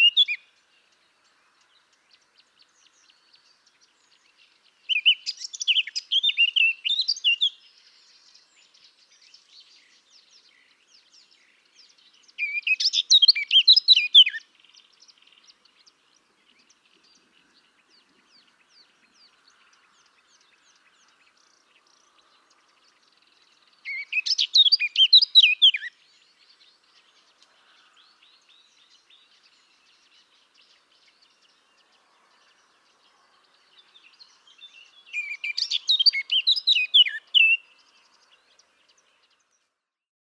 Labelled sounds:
Eurasian Blackcap (Sylvia atricapilla)
- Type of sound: song